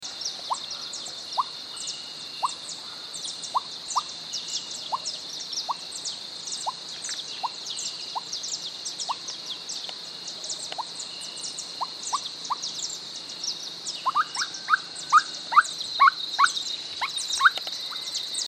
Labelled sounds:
Pauraque (Nyctidromus albicollis)
- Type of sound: call, flight call
- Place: Viçosa, Minas Gerais, Brazil
- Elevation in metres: 800
- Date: 2013-02-23 06:00